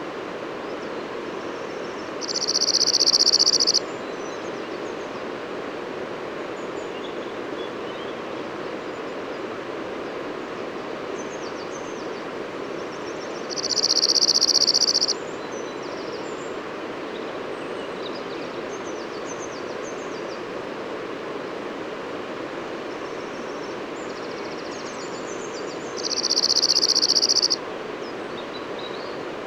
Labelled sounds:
Cirl Bunting (Emberiza cirlus)
- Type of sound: song